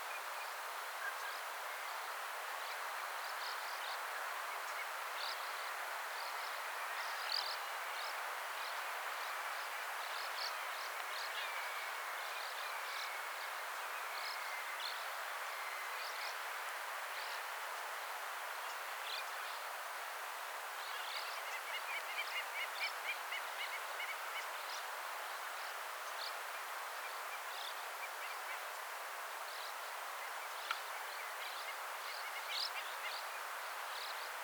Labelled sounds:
Chilean Swallow (Tachycineta leucopyga)
- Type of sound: call